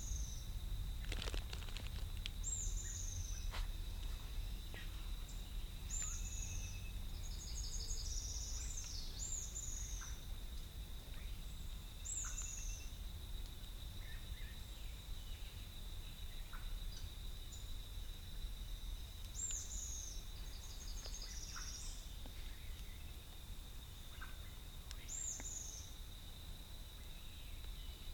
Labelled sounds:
Ashy-headed Tyrannulet (Phyllomyias cinereiceps)
- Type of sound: song